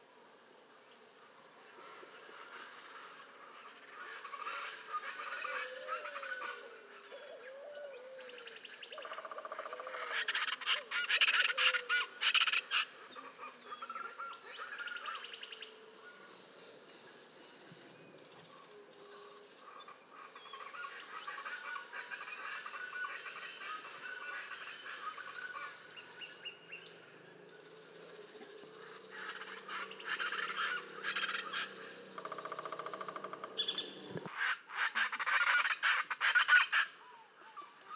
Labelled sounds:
Rufous-bellied Chachalaca (Ortalis wagleri)